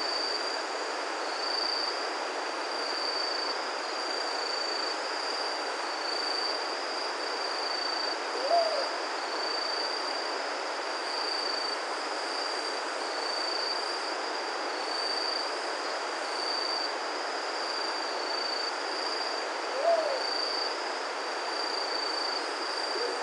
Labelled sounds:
African Wood Owl (Strix woodfordii)
- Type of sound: call